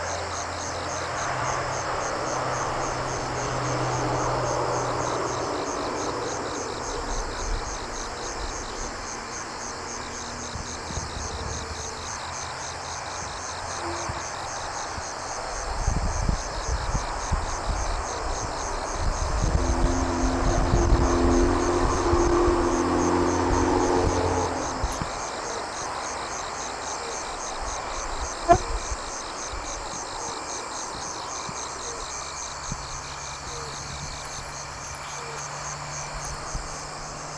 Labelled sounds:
Collared Scops Owl (Otus lettia)
- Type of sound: song